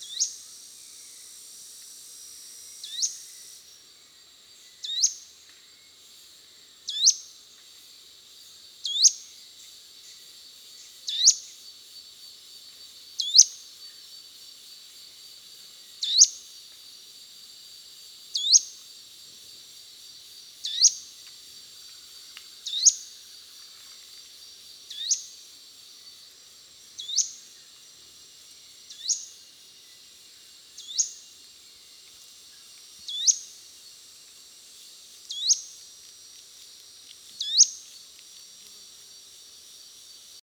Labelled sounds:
Plain Xenops (Xenops minutus)